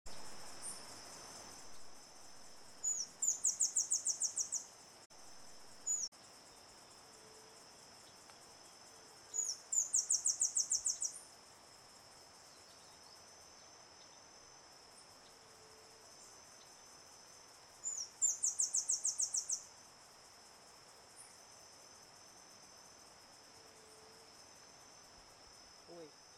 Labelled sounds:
Saffron-billed Sparrow (Arremon flavirostris)
- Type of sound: call
- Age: adult
- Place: Foz do Iguaçu, Paraná, Brazil
- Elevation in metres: 220
- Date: 2020-01-11 06:59